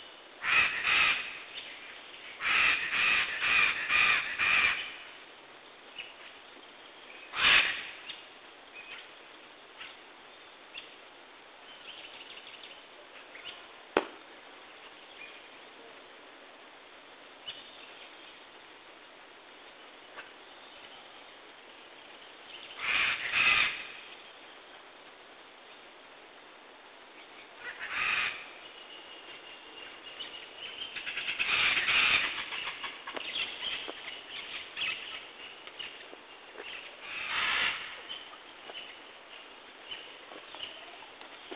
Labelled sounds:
Red-and-green Macaw (Ara chloropterus)
- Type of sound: song
- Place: Quibayo, Yaracuy, Venezuela
- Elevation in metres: 260
- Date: 2019-01-18 08:58
- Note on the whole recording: Individuo solitario en bandada mixta con Ara severus, día soleado, inicio de sequía